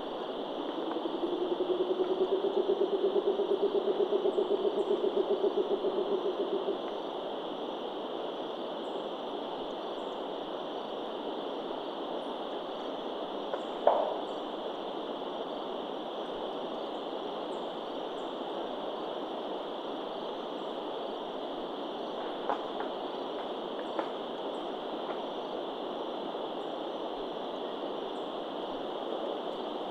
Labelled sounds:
Usambara Eagle-Owl (Bubo vosseleri)
- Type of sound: song